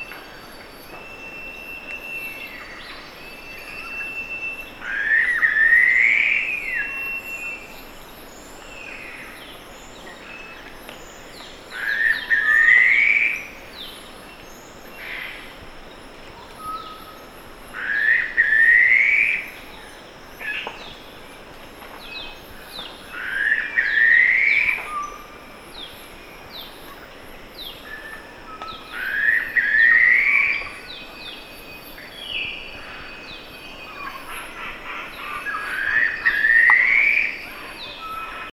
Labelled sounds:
Black-faced Pitta (Pitta anerythra)
- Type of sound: song